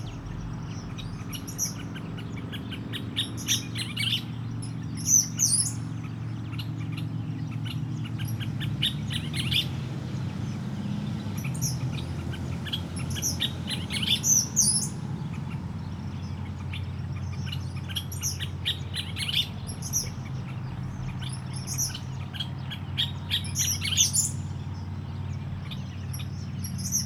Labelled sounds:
Scissor-tailed Flycatcher (Tyrannus forficatus)
- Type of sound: song